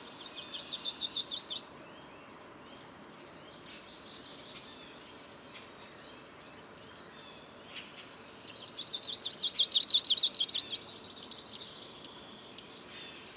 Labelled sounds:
Palm Warbler (Setophaga palmarum)
- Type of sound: song